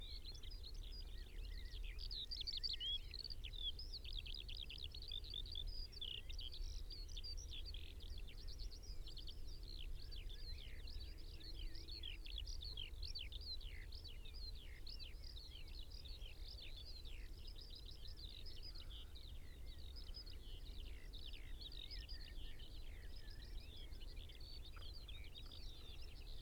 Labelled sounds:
Eurasian Skylark (Alauda arvensis)
- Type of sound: song
- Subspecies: arvensis
- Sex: male
- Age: adult
- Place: Ryedale District, (near Helperthorpe), North Yorkshire, England, United Kingdom
- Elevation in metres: 110
- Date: 2019-06-27 07:06
- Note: Skylark song ... not filtered ... parabolic ... background noise